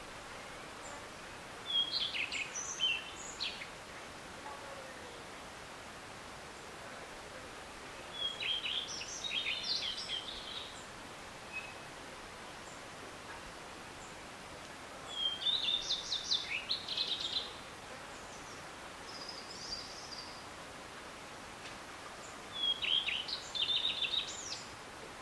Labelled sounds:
Common Redstart (Phoenicurus phoenicurus)
- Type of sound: song